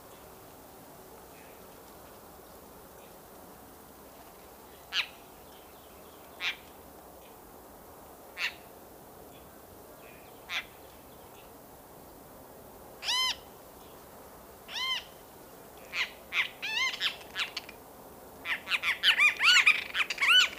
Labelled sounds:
Great Kiskadee (Pitangus sulphuratus)
- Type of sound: call